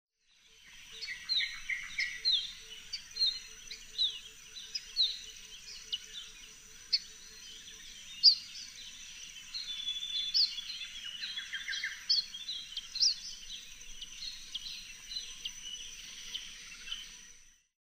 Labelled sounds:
Buff-throated Sunbird (Chalcomitra adelberti)
- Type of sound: call
- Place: Atewa Range, Sagyimase, Ghana
- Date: 2022-03-11 07:30